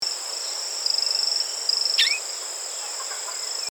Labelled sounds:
Large-billed Seed Finch (Sporophila crassirostris)
- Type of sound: call
- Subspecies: occidentalis
- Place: Trail to the Rio Mira 4 km. west of Alto Tambo, Esmeraldas, Ecuador
- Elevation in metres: 730
- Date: 2008-01-20 07:00